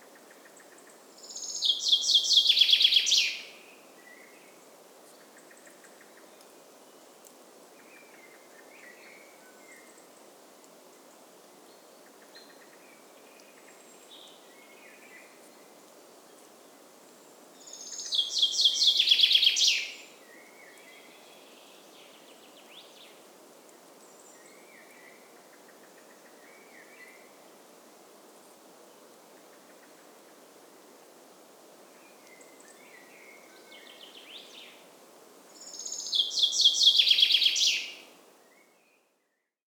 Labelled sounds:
Common Chaffinch (Fringilla coelebs)
- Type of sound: song